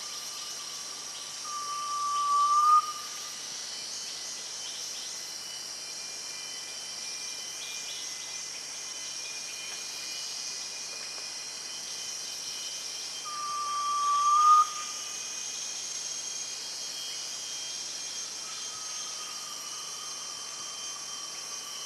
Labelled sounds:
Garnet Pitta (Erythropitta granatina)
- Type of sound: song
- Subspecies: coccinea
- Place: Jelebu District (near Simpang Pertang), Negeri Sembilan, Malaysia
- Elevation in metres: 130
- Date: 1988-04-14 11:15